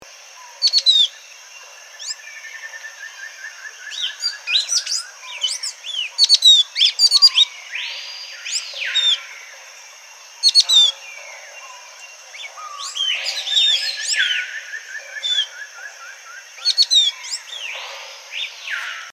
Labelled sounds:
Red-billed Pied Tanager (Lamprospiza melanoleuca)
- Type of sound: call
- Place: Cristalino Jungle Lodge, MT, Brazil
- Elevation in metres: 250
- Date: 2009-09-22 05:30